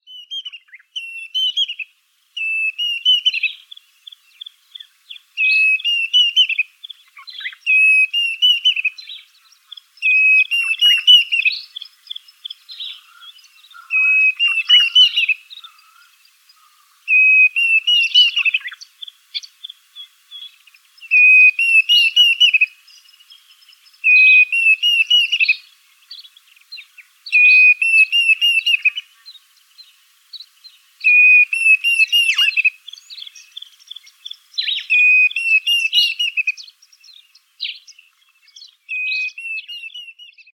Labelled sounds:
Diederik Cuckoo (Chrysococcyx caprius)
- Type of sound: call
- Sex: male
- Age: adult
- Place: Ditsobotla Local Municipality (near Dupperspos), Ngaka Modiri Molema, North West, South Africa
- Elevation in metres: 1500
- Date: 2021-02-12 05:30
- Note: Calling from dead tree